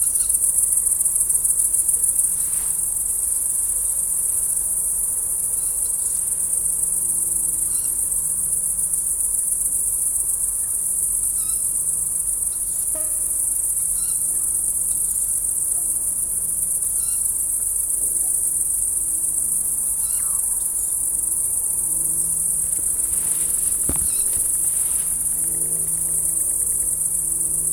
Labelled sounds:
Tawny Owl (Strix aluco)
- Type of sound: begging call